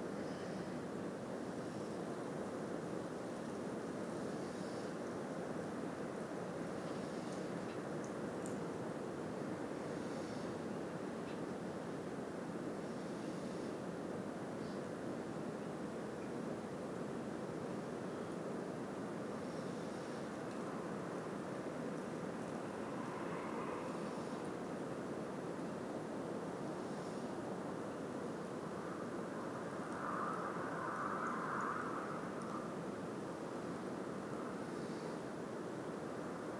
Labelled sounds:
Western Barn Owl (Tyto alba)